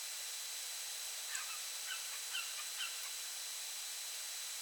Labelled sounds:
Common Snipe (Gallinago gallinago)
- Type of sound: call, flight call, nocturnal flight call
- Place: Hov, Uppsala, Uppsala län, Sweden
- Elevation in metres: 30
- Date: 2022-04-26 00:23